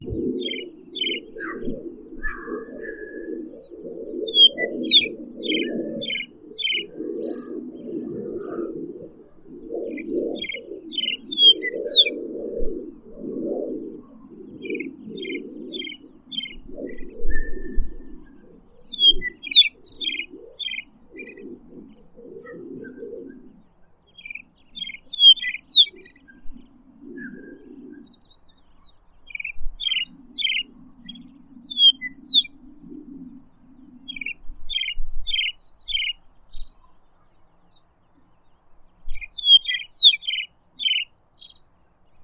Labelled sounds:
Eastern Meadowlark (Sturnella magna)
- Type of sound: song
- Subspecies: auropectoralis
- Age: adult
- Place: Parque las maravillas, Topilejo, Mexico
- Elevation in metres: 2900
- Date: 2022-04-19 07:30